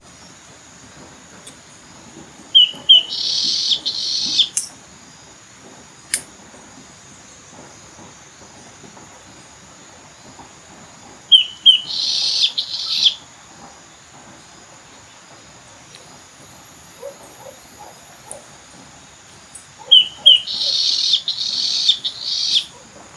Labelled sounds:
Klages's Antbird (Drymophila klagesi)
- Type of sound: song
- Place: Cecilio Acosta (near Guayabital), Guaicaipuro, Miranda, Venezuela
- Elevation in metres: 1100
- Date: 2022-08-28 09:30
- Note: It was recorded after placing its sound to call it (playback). After 8 minutes of using the call, it emitted its first song, it got closer and closer until it could be seen